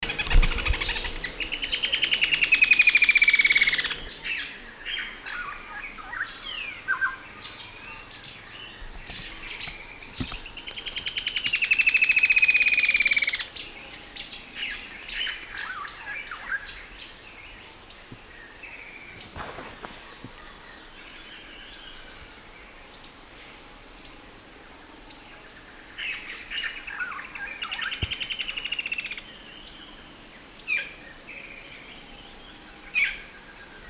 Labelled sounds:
Straight-billed Woodcreeper (Dendroplex picus)
- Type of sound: song
- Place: Remanso, Baures, Itenez, Beni Department, Bolivia
- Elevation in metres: 160
- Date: 2019-12-21 07:24